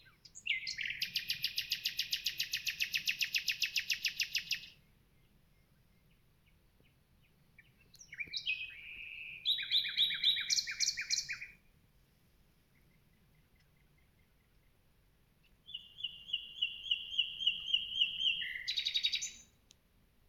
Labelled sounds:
Common Nightingale (Luscinia megarhynchos)
- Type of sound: song